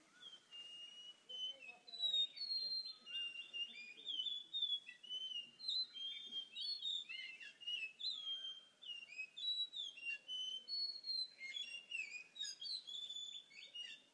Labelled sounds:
Blue Whistling Thrush (Myophonus caeruleus)
- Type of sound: song
- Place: Chapagaun, Nepal
- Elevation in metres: 1400
- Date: 2010-04-05 05:15